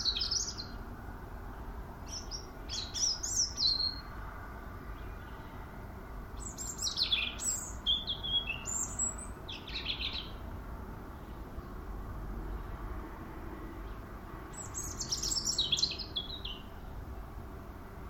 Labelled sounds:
European Robin (Erithacus rubecula)